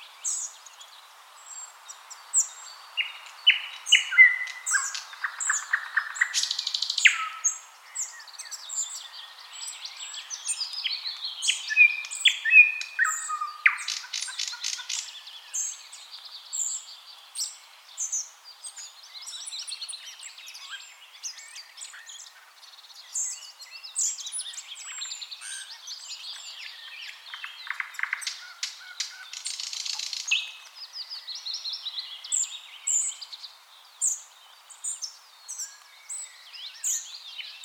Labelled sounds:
Thrush Nightingale (Luscinia luscinia)
- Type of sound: song